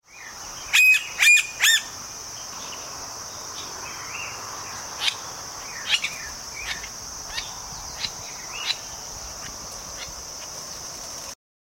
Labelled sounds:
Blond-crested Woodpecker (Celeus flavescens)
- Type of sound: call
- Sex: female, male
- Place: Campo Mourão, estado do Paraná., Brazil
- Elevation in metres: 500
- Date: 2016-10-15 11:00
- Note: The call in the beginning is of the female, soon after sings the male